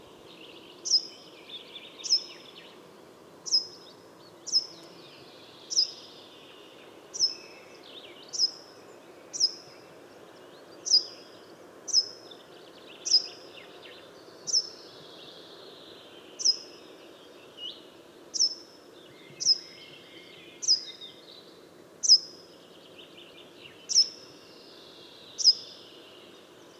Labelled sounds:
Brambling (Fringilla montifringilla)
- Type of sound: call
- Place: Kuusamo, Koillismaa, Northern Ostrobothnia, Finland
- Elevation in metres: 320
- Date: 2008-06-04 05:11